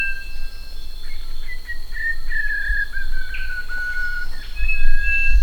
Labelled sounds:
Red-tailed Bristlebill (Bleda syndactylus)
- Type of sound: song
- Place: Ngogo Research Camp, Kibale National Park, Kabarole, Western Region, Uganda
- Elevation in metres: 1400
- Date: 2013-03-05 08:00